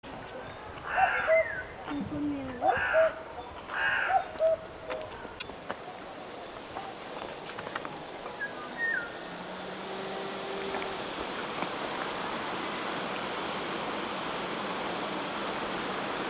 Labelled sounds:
Indian Golden Oriole (Oriolus kundoo)
- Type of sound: song
- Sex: male
- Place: Zhabagly, South Kazakhstan province, Kazakhstan
- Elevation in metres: 1700
- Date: 2014-05-13 17:30